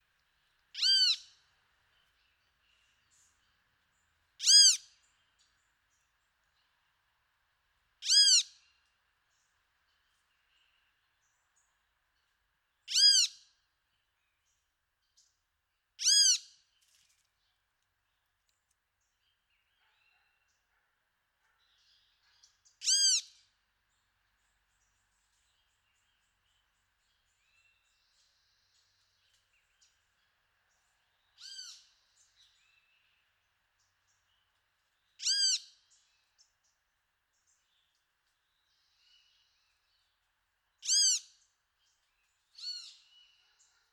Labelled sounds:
Great Kiskadee (Pitangus sulphuratus)
- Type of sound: call
- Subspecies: derbianus
- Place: MEX, Oax, oaxaca Jardin Botanico, Mexico
- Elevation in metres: 1600
- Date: 2020-10-25 11:00